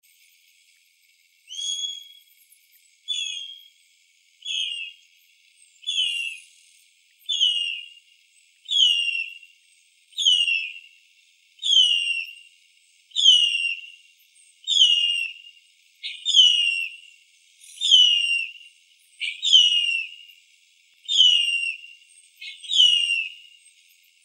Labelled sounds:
Harpy Eagle (Harpia harpyja)
- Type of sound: call
- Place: Alta Floresta, MT, Brazil
- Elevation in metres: 300
- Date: 2012-04-10 11:22
- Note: 2 month old chick on the nest